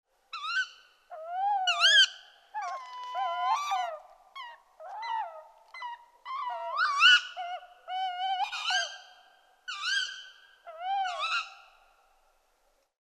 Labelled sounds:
Tawny Owl (Strix aluco)
- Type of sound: begging call, call, song
- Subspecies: aluco
- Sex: female, male
- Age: adult
- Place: Gmina Kampinos (near Kampinos), warszawski zachodni, mazowieckie, Poland
- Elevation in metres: 90
- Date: 2020-03-08 19:20